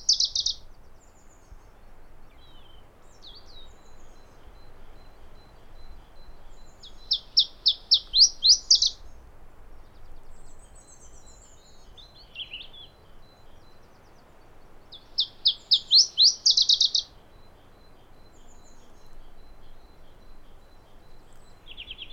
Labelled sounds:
Iberian Chiffchaff (Phylloscopus ibericus)
- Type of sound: song